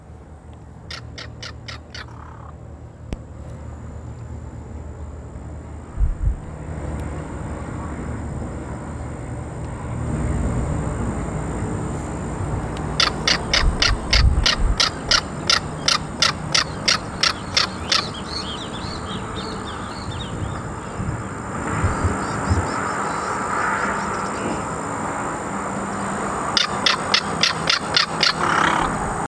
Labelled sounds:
Crested Caracara (Caracara plancus)
- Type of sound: call, song
- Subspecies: plancus
- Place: Victoria, Entre Ríos, Argentina
- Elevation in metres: 10
- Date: 2017-05-21 15:30